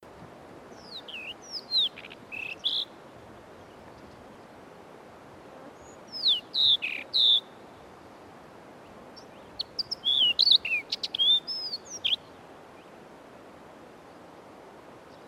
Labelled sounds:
Sabota Lark (Calendulauda sabota)
- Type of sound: song
- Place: Aberdeen Plain, Western District, Eastern Cape, South Africa
- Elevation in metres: 500
- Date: 2020-02-09 09:30